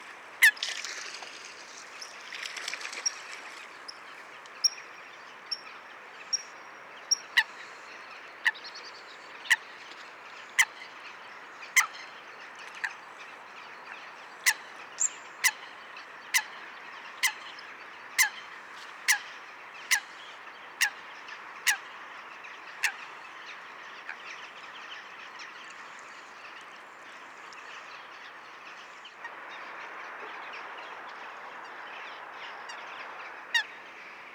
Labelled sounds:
Eurasian Coot (Fulica atra)
- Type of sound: call
- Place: Le Mesnil-Saint-Denis, Yvelines, Île-de-France, France
- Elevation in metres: 170
- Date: 2020-12-07 07:45